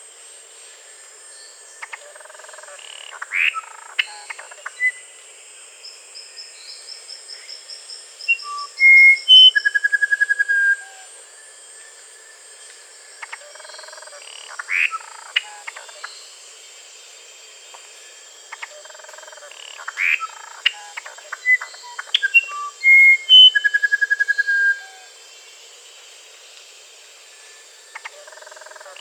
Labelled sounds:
Musician Wren (Cyphorhinus arada)
- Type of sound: song